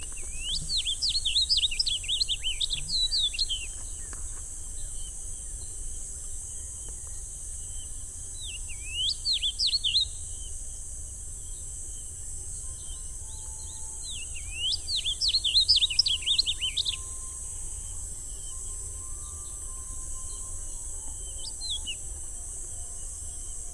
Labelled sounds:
Grey-crowned Yellowthroat (Geothlypis poliocephala)
- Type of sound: song
- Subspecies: palpebralis
- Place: Soteapan, Veracruz, Mexico
- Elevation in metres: 650
- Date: 2017-06-27 09:00